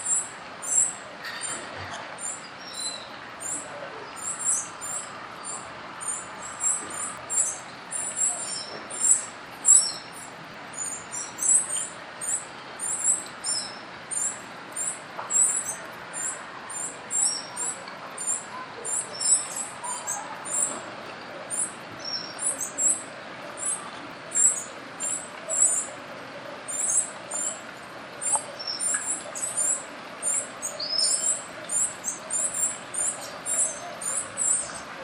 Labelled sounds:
Palm Tanager (Thraupis palmarum)